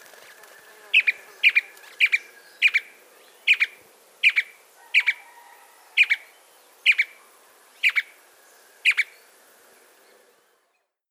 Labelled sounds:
Northern White-fringed Antwren (Formicivora intermedia)
- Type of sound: call
- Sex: female
- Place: Mana Dulce, Cundinamarca, Colombia
- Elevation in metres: 380
- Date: 2018-07-22 17:00